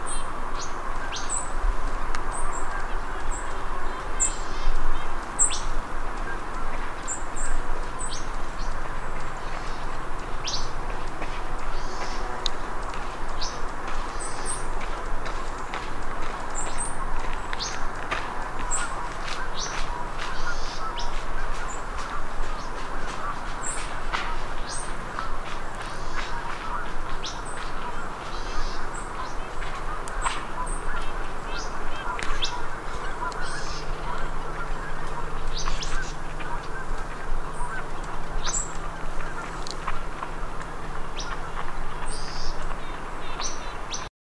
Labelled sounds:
Willow Flycatcher (Empidonax traillii)
- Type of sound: call